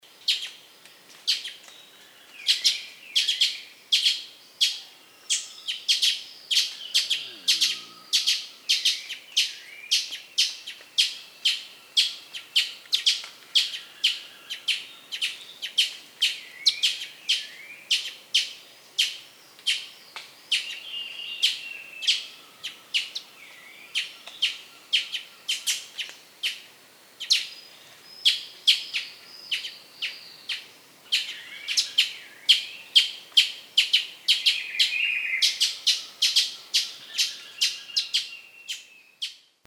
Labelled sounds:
Brazilian Tanager (Ramphocelus bresilia)
- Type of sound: call
- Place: Caraguatatuba, SP. Rio Mococa, Brazil
- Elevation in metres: 10
- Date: 2000-08-14 06:35
- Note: Coastal forest on white sand. Calls by small flock